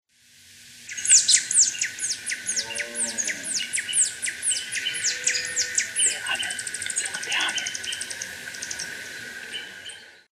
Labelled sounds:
Empress Brilliant (Heliodoxa imperatrix)
- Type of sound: flight call, song
- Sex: female
- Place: Pichincha: Mindo area, Ecuador
- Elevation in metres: 1800